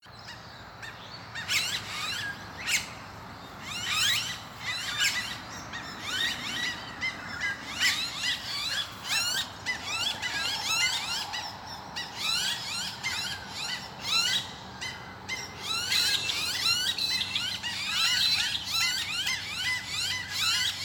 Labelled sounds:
Noisy Friarbird (Philemon corniculatus)
- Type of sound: call
- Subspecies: corniculatus
- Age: adult
- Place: Aspley, Brisbane City, Queensland, Australia
- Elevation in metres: 30
- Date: 2020-11-26 04:44
- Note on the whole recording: mobbing call made while mobbing immature Australian Boobook